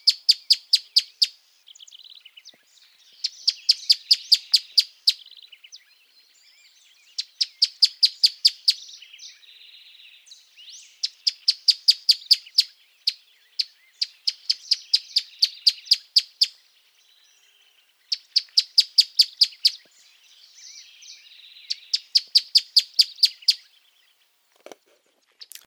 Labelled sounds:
Bolivian Earthcreeper (Tarphonomus harterti)
- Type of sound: song